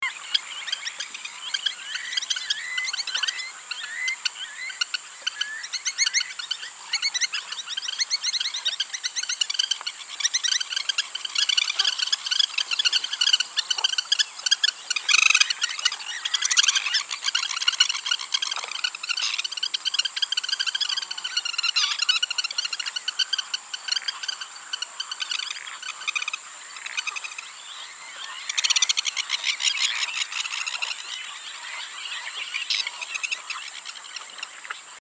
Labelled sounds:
Blacksmith Lapwing (Vanellus armatus)
- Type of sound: alarm call, call
- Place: Lake Manyara National Park, road loop to lake, Babati, Arusha, Tanzania
- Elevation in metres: 950
- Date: 2017-11-01 03:08
- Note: Chasing Western Marsh Harrier